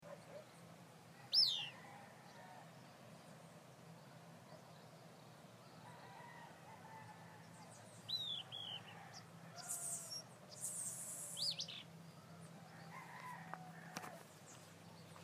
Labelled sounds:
Caribbean Elaenia (Elaenia martinica)
- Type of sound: call, song
- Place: Culebra, Puerto Rico
- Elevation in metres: 10
- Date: 2014-01-02 08:30